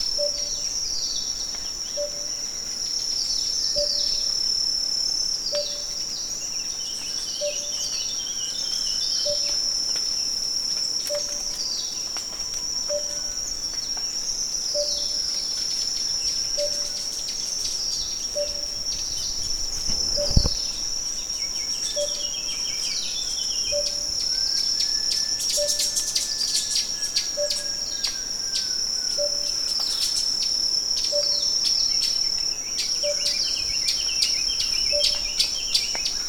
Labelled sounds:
Yellow-billed Barbet (Trachyphonus purpuratus)
- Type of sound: call
- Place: Djomo, Bayanga, Sangha-Mbare, Central African Republic
- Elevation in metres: 380
- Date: 2021-03-06 07:00